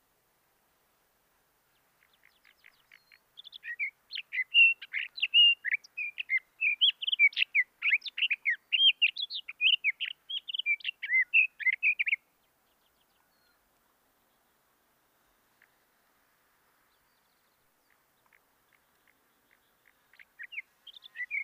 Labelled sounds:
Sage Thrasher (Oreoscoptes montanus)
- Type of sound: song